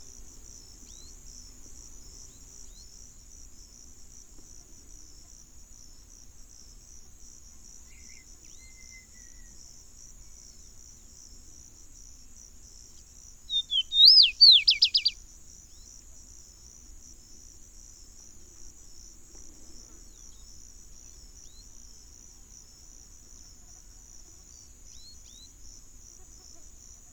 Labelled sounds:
Rufous-collared Sparrow (Zonotrichia capensis)
- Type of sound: song